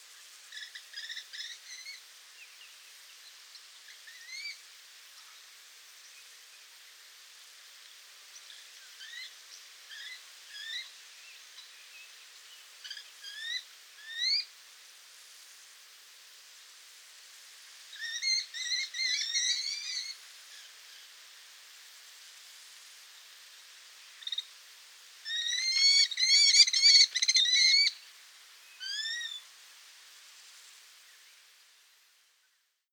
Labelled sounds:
Red-footed Falcon (Falco vespertinus)